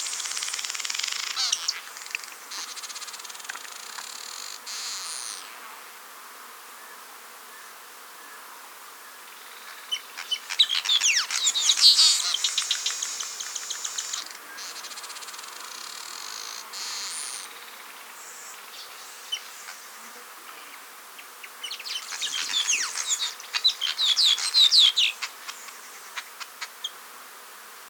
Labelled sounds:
Cape Weaver (Ploceus capensis)